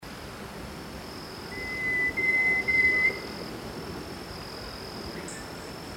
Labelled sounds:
Slaty Robin (Peneothello cyanus)
- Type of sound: song
- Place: 'Ambua Lodge', Southern Highlands, Papua New Guinea
- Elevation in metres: 2030
- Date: 2006-12-28 18:45
- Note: Tape ref. A 483